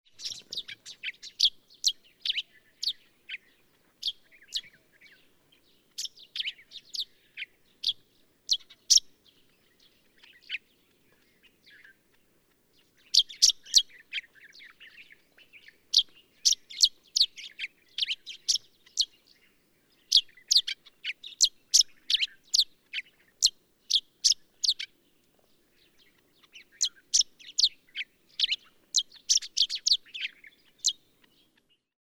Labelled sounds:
Yellow-throated Sparrow (Gymnoris xanthocollis)
- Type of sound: call
- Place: Kodiyat, Udaipur, Rajasthan, India
- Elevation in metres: 800
- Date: 2019-02-27 09:15